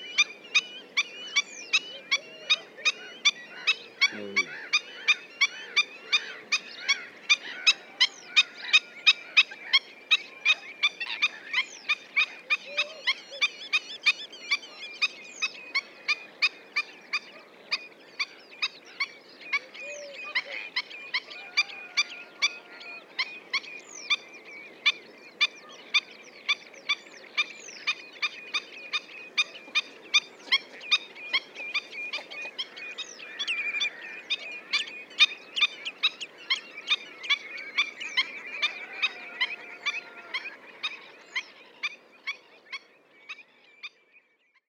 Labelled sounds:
Black-winged Stilt (Himantopus himantopus)
- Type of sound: call